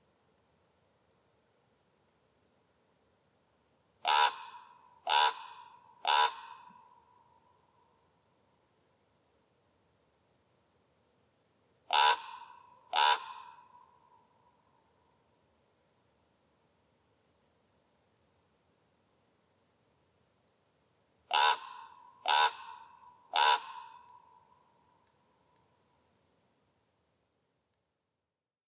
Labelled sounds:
Northern Raven (Corvus corax)
- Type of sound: call